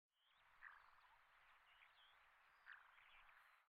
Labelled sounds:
Black-bellied Sandgrouse (Pterocles orientalis)
- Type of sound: flight call
- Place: Campo de Belchite (near Codo), Zaragoza, Aragón, Spain
- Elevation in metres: 340
- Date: 2022-04-10 8:00